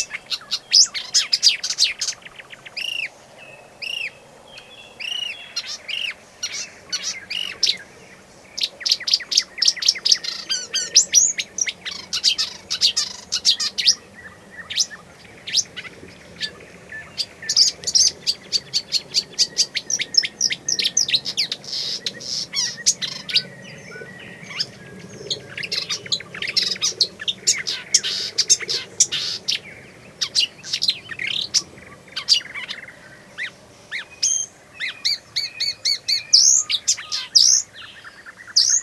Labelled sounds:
Marsh Warbler (Acrocephalus palustris)
- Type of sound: song